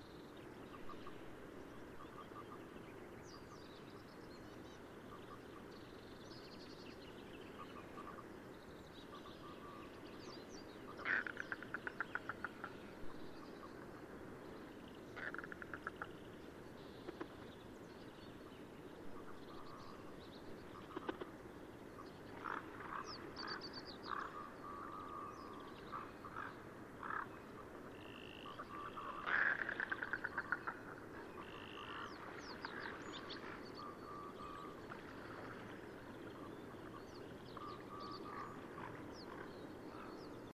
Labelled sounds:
Common Merganser (Mergus merganser)
- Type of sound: song